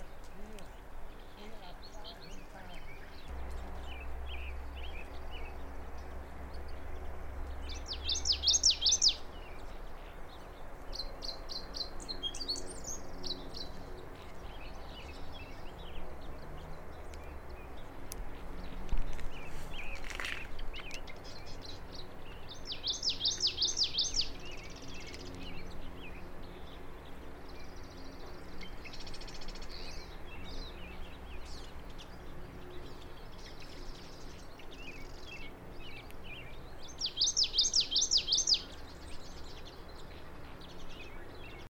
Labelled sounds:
Common Yellowthroat (Geothlypis trichas)
- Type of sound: song